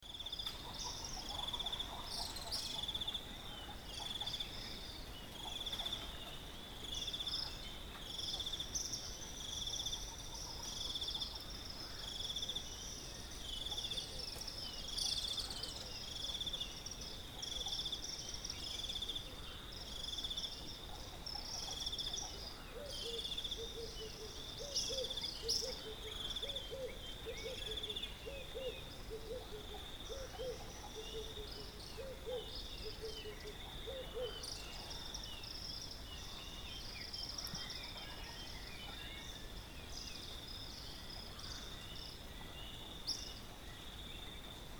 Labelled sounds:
African Palm Swift (Cypsiurus parvus)
- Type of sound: call
- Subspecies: myochrous
- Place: Mvuu, Liwonde, Malawi
- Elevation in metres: 480
- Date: 2009-09-09 07:45
- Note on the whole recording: Calls of group near nest site